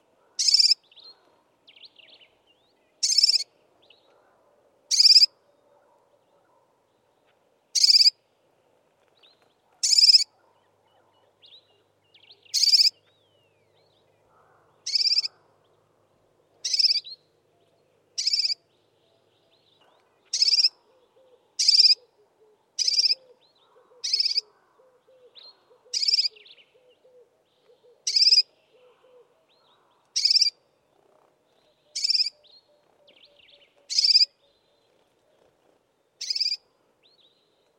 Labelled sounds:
Collared Sunbird (Hedydipna collaris)
- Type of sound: alarm call
- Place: Makana Local Municipality (near Bathurst), Western District, Eastern Cape, South Africa
- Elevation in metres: 220
- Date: 2021-05-18 07:30